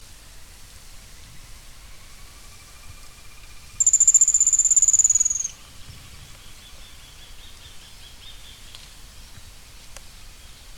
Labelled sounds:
Spotted Piculet (Picumnus pygmaeus)
- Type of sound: song
- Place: Canudos, Bahia, Brazil
- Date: 2004-01-26 08:00
- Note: ID certainty 100%. (Archiv. tape 302 side A track 34 seq. A)